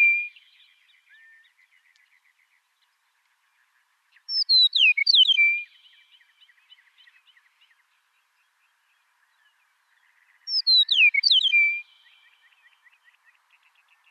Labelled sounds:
Eastern Meadowlark (Sturnella magna)
- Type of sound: song